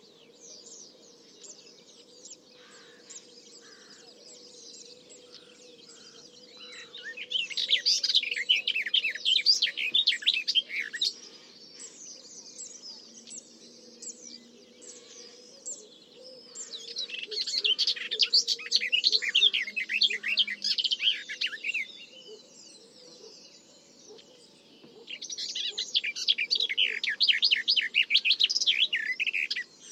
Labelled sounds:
Garden Warbler (Sylvia borin)
- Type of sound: song